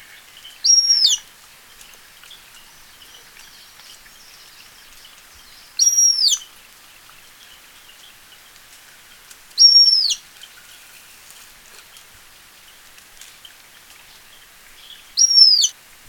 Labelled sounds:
Mouse-colored Thistletail (Asthenes griseomurina)
- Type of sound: Call
- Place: Loja: Acanamá, Ecuador
- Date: 2010-12-31